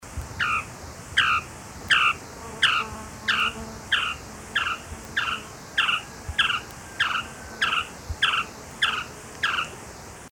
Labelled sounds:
Puna Tapaculo (Scytalopus simonsi)
- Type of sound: song
- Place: Cochabamba: between Cerro Pucar Pata and Cerro Khora Pampa, Ayopaya range, Bolivia
- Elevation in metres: 3400
- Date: 1997-10-21 06:40
- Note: Same individual as XC16120. Ref.: CLXVIB 469-483